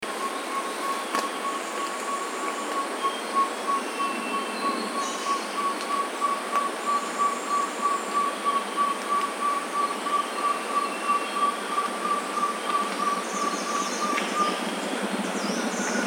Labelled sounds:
Chestnut-bellied Partridge (Arborophila javanica)
- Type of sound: song
- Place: Gunung Halimun National Park, Java, Indonesia
- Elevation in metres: 1000
- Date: 2012-11-04 07:00
- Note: First few notes unfortunately missing. [This seems to be a duet, with two birds calling almost simultaneously in the second half?]